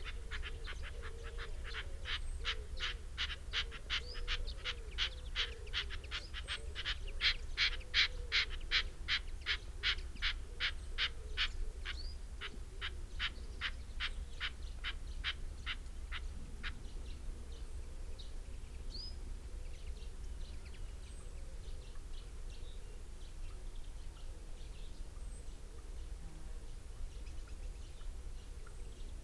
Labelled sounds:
Red-legged Partridge (Alectoris rufa)
- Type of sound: call